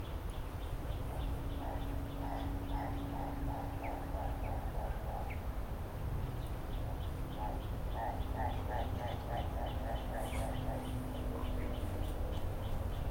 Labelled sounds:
Hartlaub's Turaco (Tauraco hartlaubi)
- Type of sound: song
- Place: Castle Lodge Entrance Mount Kenya, Kenya
- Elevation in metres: 2055
- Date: 2023-04-02 14:00